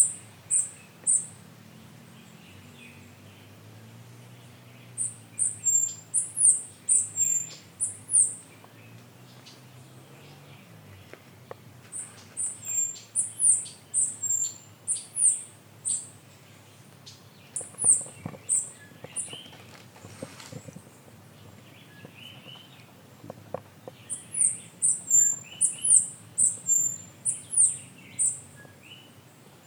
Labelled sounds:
Puerto Rican Spindalis (Spindalis portoricensis)
- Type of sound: song